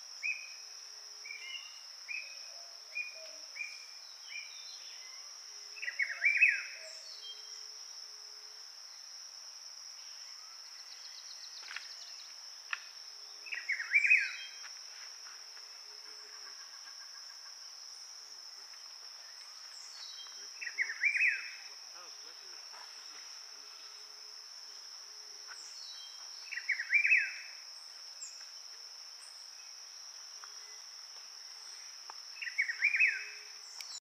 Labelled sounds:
Rufous-browed Peppershrike (Cyclarhis gujanensis)
- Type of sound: song